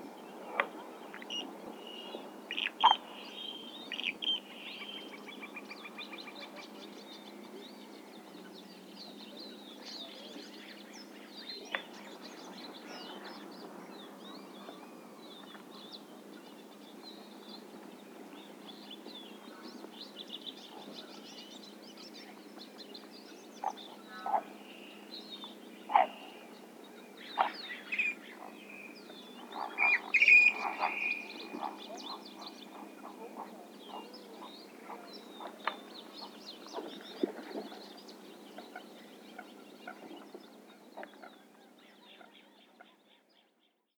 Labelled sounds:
Great Blue Heron (Ardea herodias)
- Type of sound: call